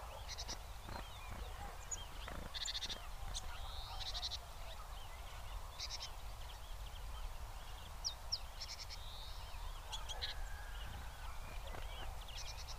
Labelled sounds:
Great Tit (Parus major)
- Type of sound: call